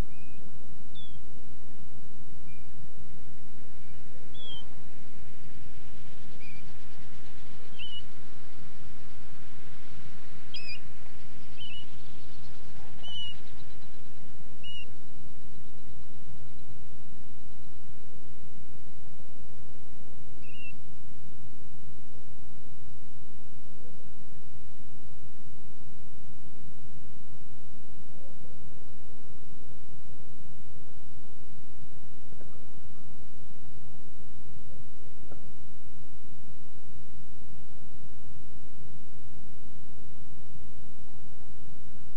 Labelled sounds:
European Golden Plover (Pluvialis apricaria)
- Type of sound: nocturnal flight call